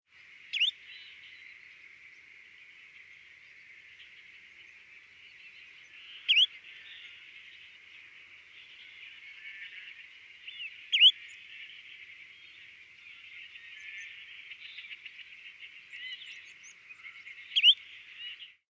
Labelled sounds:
Spotted Redshank (Tringa erythropus)
- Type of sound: call
- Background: Graspieper)
- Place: Achterhaven Zeebrugge, West-Vlaanderen, Belgium
- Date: 2007-09-30 09:35